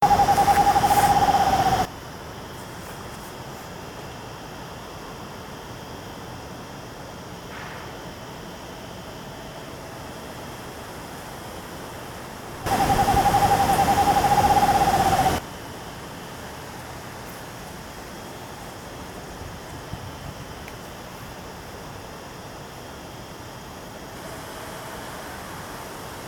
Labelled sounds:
Eastern Screech Owl (Megascops asio)
- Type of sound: call, song
- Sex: female
- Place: Glendale, Milwaukee County, Wisconsin, United States
- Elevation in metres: 200
- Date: 2020-09-26 22:16
- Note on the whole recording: Suburban backyard of mixed evergreen, maples, locust, honeysuckle, boysenberry and buckthorn with garden flora below. Female eastern screech owl in boysenberry at elevation of 3.5 meters mono-trilling with her distant unseen mate perched at ~ 50 meters away. Faint male mono-trill heard at 9 sec, 24 sec, 42 sec. Equipment: SONY ICD-AX412. Recordist trimmed, noise reduced between calls